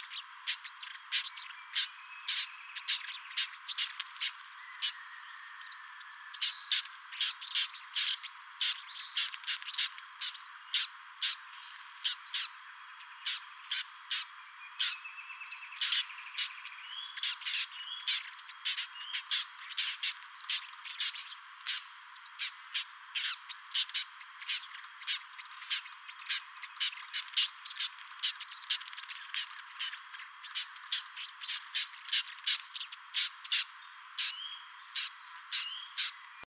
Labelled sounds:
Dusky-billed Parrotlet (Forpus modestus)
- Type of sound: call